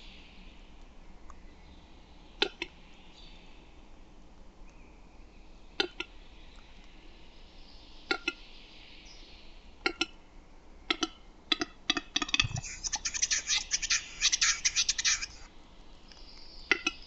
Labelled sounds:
Western Capercaillie (Tetrao urogallus)